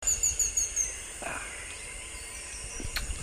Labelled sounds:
African Piculet (Sasia africana)
- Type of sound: call
- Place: Aboabo, Ghana
- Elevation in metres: 200
- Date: 2013-01-16 09:00
- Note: Female seen well in secondary rain forest with dense undergrowth. Short trill